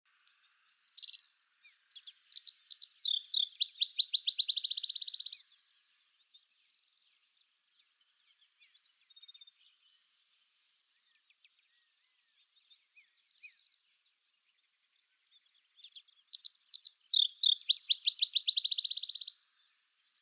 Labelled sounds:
Botteri's Sparrow (Peucaea botterii)
- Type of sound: song
- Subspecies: arizonae
- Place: Rodeo, Hidalgo County, New Mexico, United States
- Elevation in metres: 1200
- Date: 2016-05-30 05:20